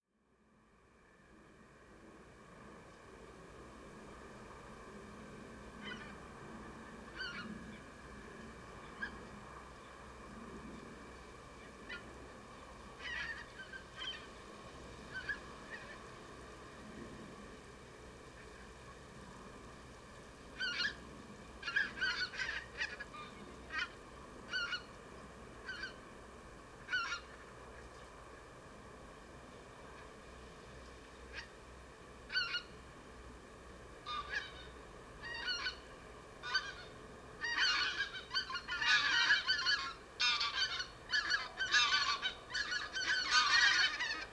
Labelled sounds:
Greater White-fronted Goose (Anser albifrons)
- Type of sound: nocturnal flight call
- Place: Bodegraven, Bodegraven-Reeuwijk, Zuid-Holland, Netherlands
- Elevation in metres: 0
- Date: 2022-11-15 00:33